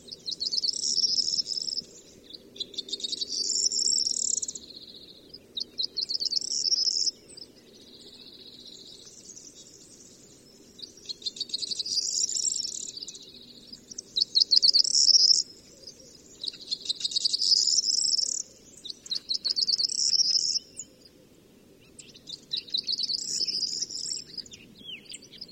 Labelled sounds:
Corn Bunting (Emberiza calandra)